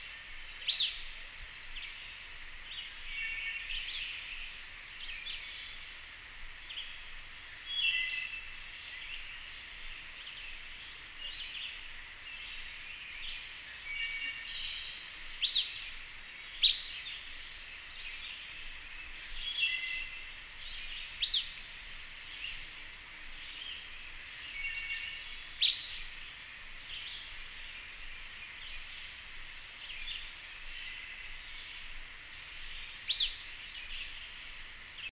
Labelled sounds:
Acadian Flycatcher (Empidonax virescens)
- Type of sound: call